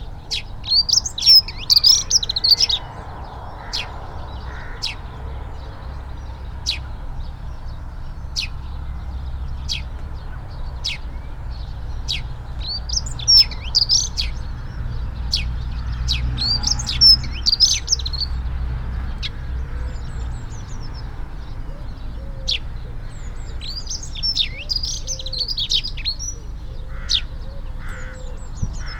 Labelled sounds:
Eurasian Tree Sparrow (Passer montanus)
- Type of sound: call